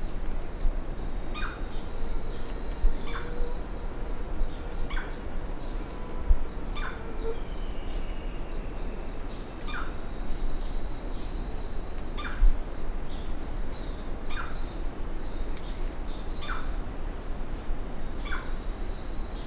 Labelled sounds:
Stresemann's Bristlefront (Merulaxis stresemanni)
- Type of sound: call